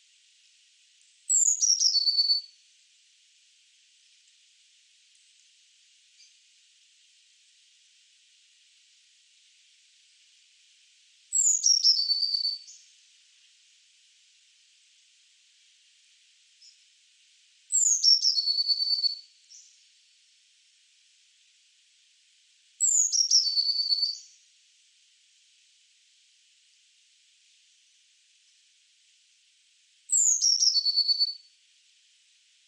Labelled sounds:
Eurasian Blue Tit (Cyanistes caeruleus)
- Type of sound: song